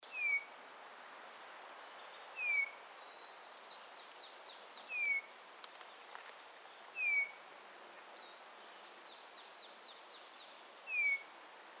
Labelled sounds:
Eurasian Bullfinch (Pyrrhula pyrrhula)
- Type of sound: 3 call types, produced by the female
- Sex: female
- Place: Dwingelderveld, Drenthe, Netherlands
- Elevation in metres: 5
- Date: 2009-03-24